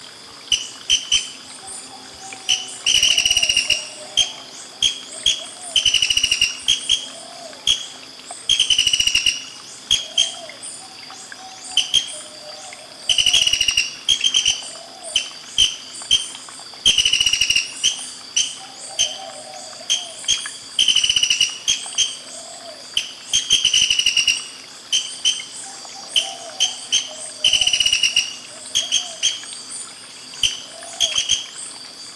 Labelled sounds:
Scale-crested Pygmy Tyrant (Lophotriccus pileatus)